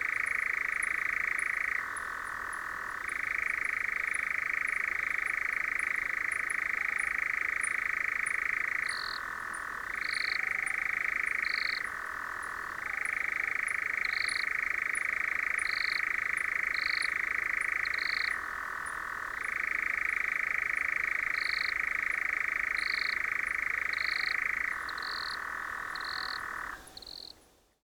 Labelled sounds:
European Nightjar (Caprimulgus europaeus)
- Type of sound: song